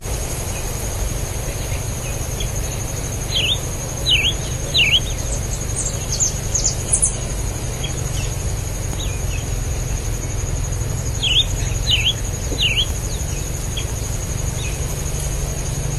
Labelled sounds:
Red Tanager (Piranga flava)
- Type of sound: song
- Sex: male
- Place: Arenitas Blancas, Salto, Uruguay
- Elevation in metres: 10
- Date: 2012-12-10 10:00